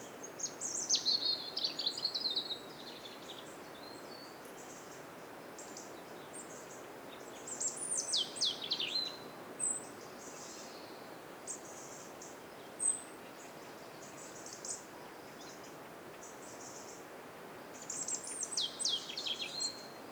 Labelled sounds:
European Robin (Erithacus rubecula)
- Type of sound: song